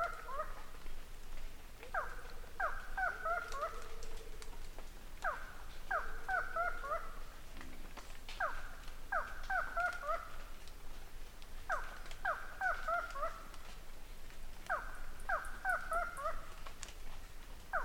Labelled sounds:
Cryptic Forest Falcon (Micrastur mintoni)